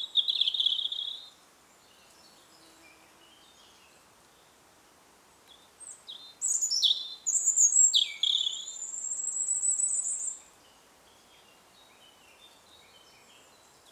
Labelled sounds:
European Robin (Erithacus rubecula)
- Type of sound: song